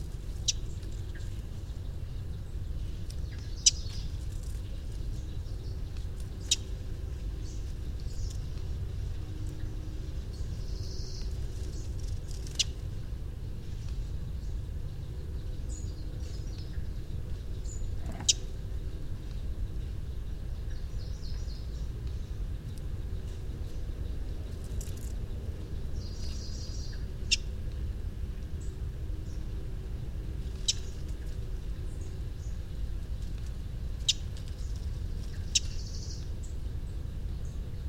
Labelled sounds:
Wilson's Warbler (Cardellina pusilla)
- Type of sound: call